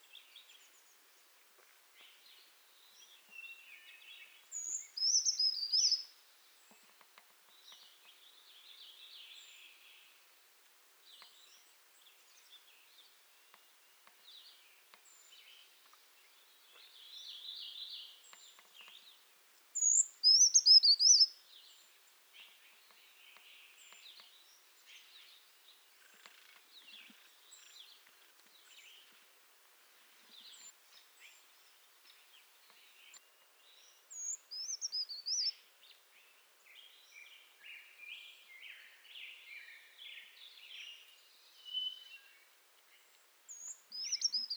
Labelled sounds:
Brown Creeper (Certhia americana)
- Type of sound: song